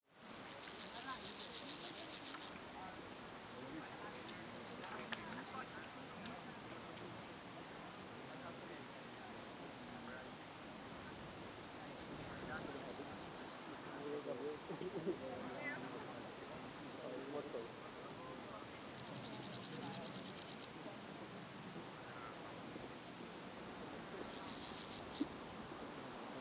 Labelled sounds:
Uhagon's Grasshopper (Omocestus uhagonii)
- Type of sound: courtship song
- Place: Cuenca del Medio Jarama (near La Pradera de Navalhorno), Segovia, Community of Madrid, Spain
- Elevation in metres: 2300
- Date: 2023-02-14 13:30